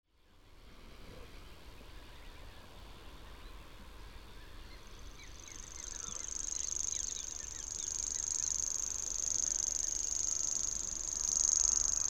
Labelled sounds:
Common Grasshopper Warbler (Locustella naevia)
- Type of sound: song
- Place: Sundet, Faaborg, Denmark
- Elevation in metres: 0
- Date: 2020-05-13 22:15